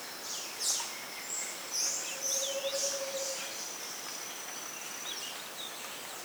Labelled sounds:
Scaled Antpitta (Grallaria guatimalensis)
- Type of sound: song
- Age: adult
- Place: Hotel Tinamú Birding Nature Reserve, Colombia
- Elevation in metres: 1000
- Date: 2023-03-29 10:58